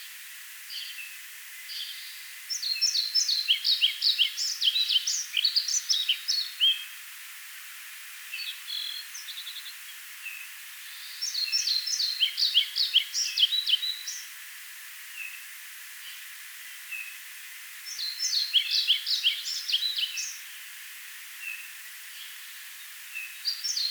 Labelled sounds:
European Pied Flycatcher (Ficedula hypoleuca)